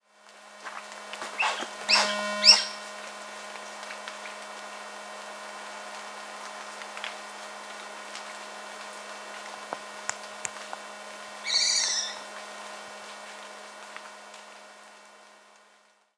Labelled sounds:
Javan Scops Owl (Otus angelinae)
- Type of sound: alarm call, call
- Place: Gunung Gede National Park, Java, Indonesia
- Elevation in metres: 2400
- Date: 2016-11-16 03:30
- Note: poor recording of excitement/alarm call bird made when investigating playback